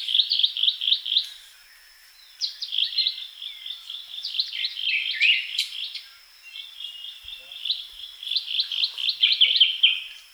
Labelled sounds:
Buff-throated Apalis (Apalis rufogularis)
- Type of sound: song